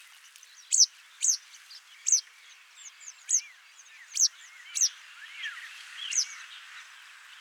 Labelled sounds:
Eastern Yellow Wagtail (Motacilla tschutschensis)
- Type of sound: flight call
- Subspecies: taivana
- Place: San Tin Fishponds, New Territories, Hong Kong, China
- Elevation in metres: 0
- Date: 2020-12-09 10:00
- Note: Flushed in area of fish ponds. Normalised, 24dB HP filter at 1,500Hz